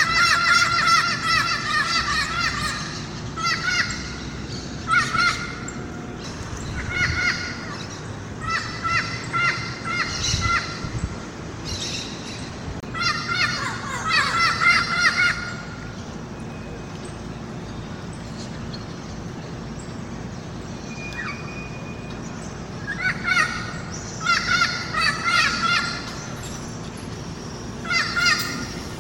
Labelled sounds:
Yellow-crowned Amazon (Amazona ochrocephala)
- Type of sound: song